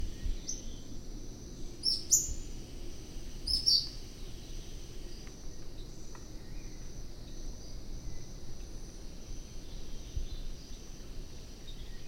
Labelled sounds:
Yellow-olive Flatbill (Tolmomyias sulphurescens)
- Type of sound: call, song
- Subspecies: mixtus
- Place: Tapirapé Aquirí National Forest, Brazil
- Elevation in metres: 220
- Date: 2021-08-13 08:00